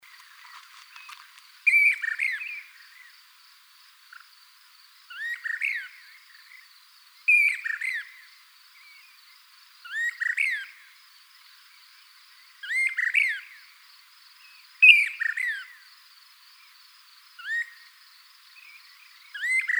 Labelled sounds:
Brown-crested Flycatcher (Myiarchus tyrannulus)
- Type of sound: dawn song
- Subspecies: magister
- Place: Portal, Arizona, United States
- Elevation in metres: 1400
- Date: 2011-06-24 04:42
- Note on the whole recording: dawn song in mesquites, another in background (prominently at first)